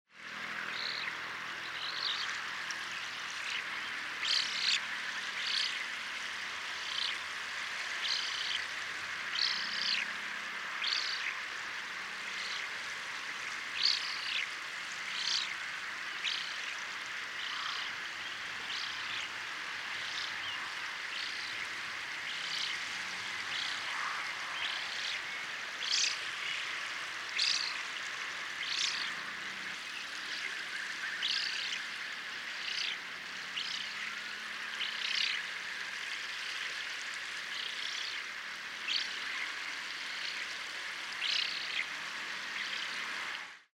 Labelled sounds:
Eurasian Spoonbill (Platalea leucorodia)
- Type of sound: call
- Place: Flauwerse Inlagen, Zeeland, Netherlands
- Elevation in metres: 0
- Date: 2020-07-16 21:45
- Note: Calls of two distant birds feeding at the water edge